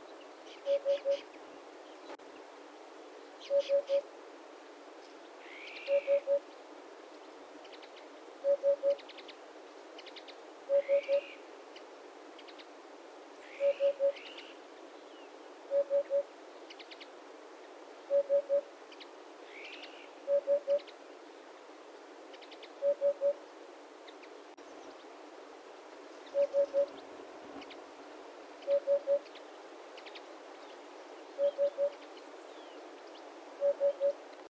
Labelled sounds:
Eurasian Hoopoe (Upupa epops)
- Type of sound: song